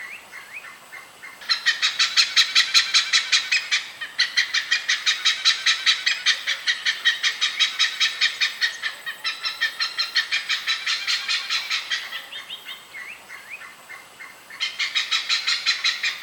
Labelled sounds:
Oriental Pied Hornbill (Anthracoceros albirostris)
- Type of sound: call
- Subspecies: albirostris
- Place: Tambon Song Phi Nong, Amphoe Kaeng Krachan, Chang Wat Phetchaburi, Thailand
- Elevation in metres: 140
- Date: 2019-07-31 19:00